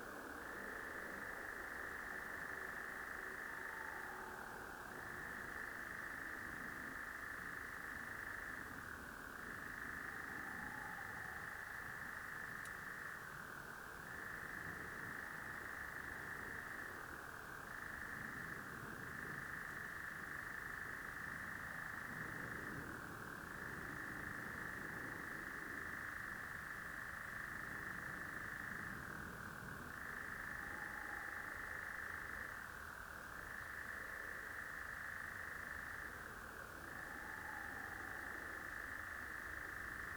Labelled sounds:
European Nightjar (Caprimulgus europaeus)